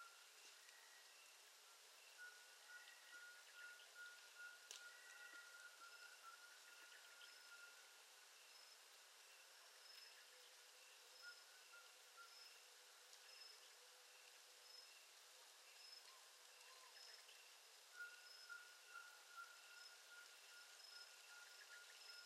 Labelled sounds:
Colima Pygmy Owl (Glaucidium palmarum)
- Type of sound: song